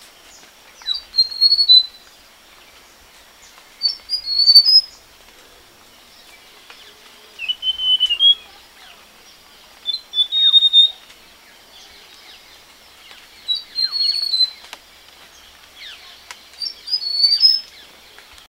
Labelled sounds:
Mountain Tailorbird (Phyllergates cucullatus)
- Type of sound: song